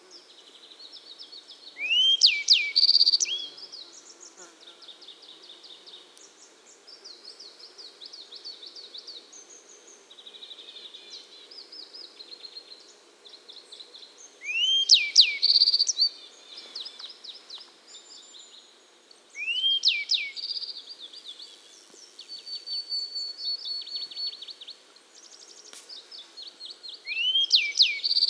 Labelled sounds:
Yellow-browed Bunting (Emberiza chrysophrys)
- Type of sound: song